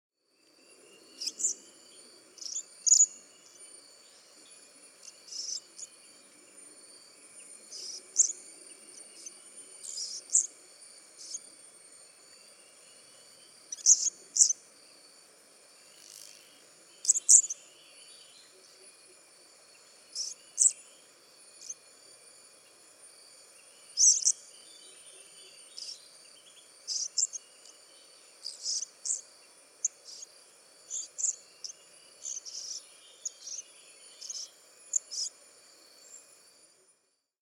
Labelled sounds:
Blue-crowned Hanging Parrot (Loriculus galgulus)
- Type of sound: call
- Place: River trail. Taman Negara, Pahang, Malaysia
- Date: 2014-05-31 17:00
- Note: Two birds perched along the river